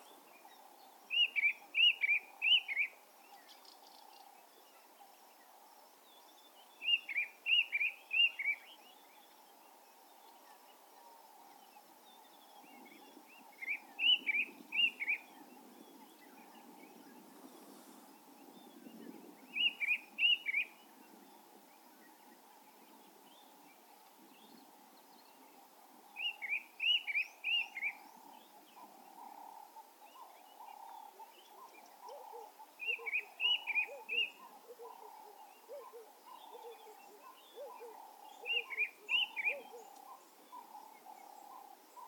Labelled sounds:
White-throated Robin-Chat (Cossypha humeralis)
- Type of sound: song
- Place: Bela-Bela Local Municipality (near Renostervlei), Waterberg District Municipality, Limpopo, South Africa
- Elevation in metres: 1000
- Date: 2023-04-16 11:00